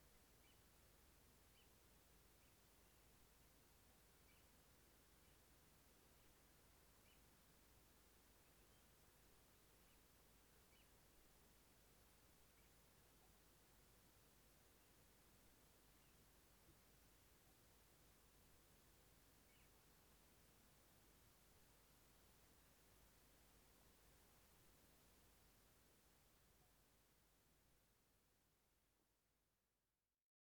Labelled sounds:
Eurasian Oystercatcher (Haematopus ostralegus)
- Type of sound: nocturnal flight call